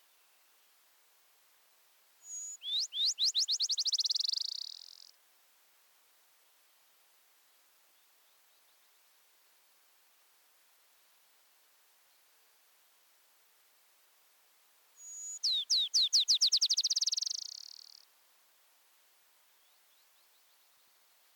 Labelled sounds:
Black-chinned Sparrow (Spizella atrogularis)
- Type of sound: song